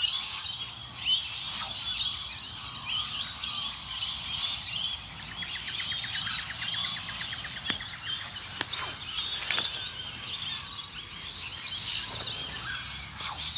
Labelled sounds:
Pheasant Coucal (Centropus phasianinus)
- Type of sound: call